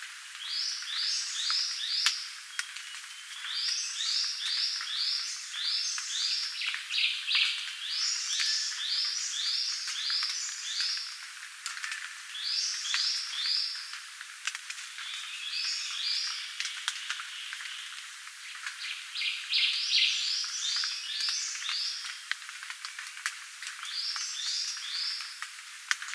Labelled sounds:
Red-capped Forest Warbler (Artisornis metopias)
- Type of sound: song
- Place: Dibililo camp, Mafwemiro forest, Mpwapwa, Dodoma Region, Tanzania
- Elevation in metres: 1972
- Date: 2019-06-03 08:06